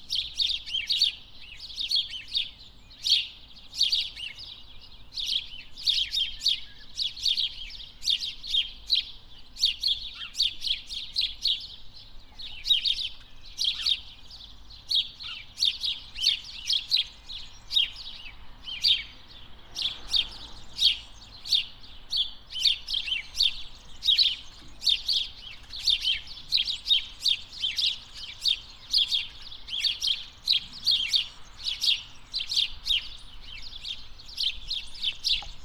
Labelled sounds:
House Sparrow (Passer domesticus)
- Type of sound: call